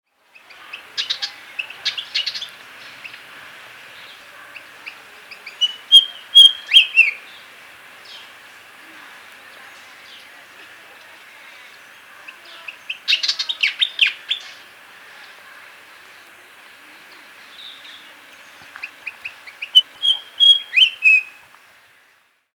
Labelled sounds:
White-browed Fantail (Rhipidura aureola)
- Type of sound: song
- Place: Ranthambore, Rajastan, India
- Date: 2003-12-03